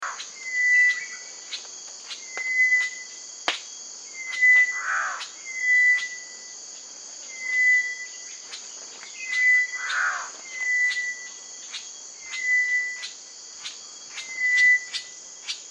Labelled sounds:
Tropical Boubou (Laniarius major)
- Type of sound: song, perched
- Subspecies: mossambicus
- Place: Dzalamyama - s of lodge nr dambo, Central Region, Malawi
- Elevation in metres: 1200
- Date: 2015-12-12 09:04